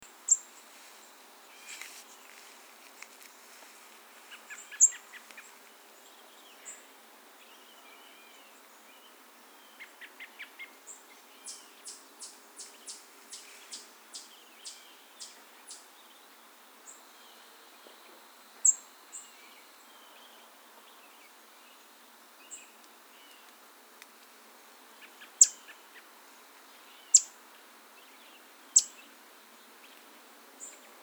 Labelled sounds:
American Redstart (Setophaga ruticilla)
- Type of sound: call, flight call
- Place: Elsen's Hill, DuPage County, Illinois, United States
- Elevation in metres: 240
- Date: 2017-09-12 07:14